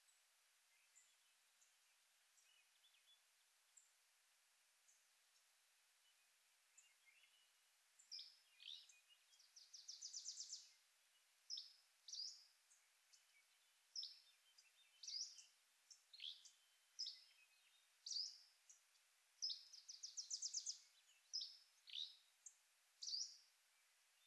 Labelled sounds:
American Dusky Flycatcher (Empidonax oberholseri)
- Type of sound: song